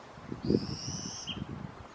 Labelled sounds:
Bewick's Wren (Thryomanes bewickii)
- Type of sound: song
- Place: San Francisco Peninsula (near Pacifica), San Mateo County, California, United States
- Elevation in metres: 50
- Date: 2020-05-20 11:00